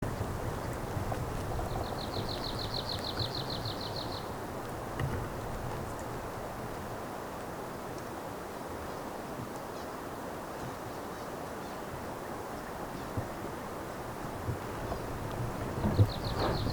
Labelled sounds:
Arctic Warbler (Phylloscopus borealis)
- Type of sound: song
- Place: Momskiy Natsional'nyy Ulus, Sakha Republic, Russian Federation
- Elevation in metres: 420
- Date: 2021-06-17 08:00